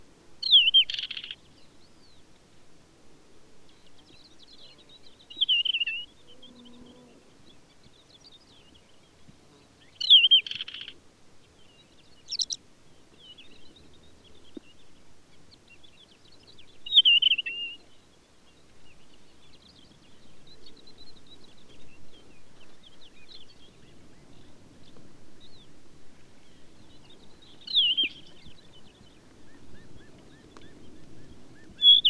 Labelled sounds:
Desert Wheatear (Oenanthe deserti)
- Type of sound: song
- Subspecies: deserti
- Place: Shygan, Kazakhstan
- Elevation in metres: 886
- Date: 2011-05-29 06:26